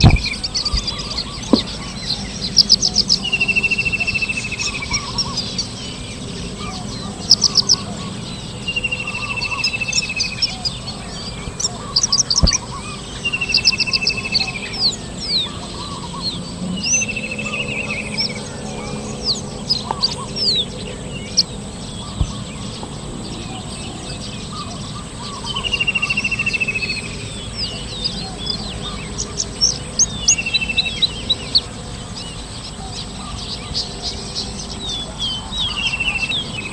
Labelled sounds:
Horsfield's Bush Lark (Mirafra javanica)
- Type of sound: dawn song
- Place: Nong Chok (near Bangkok), Nong Chok, Bangkok, Thailand
- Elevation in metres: 0
- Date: 2023-06-21 07:30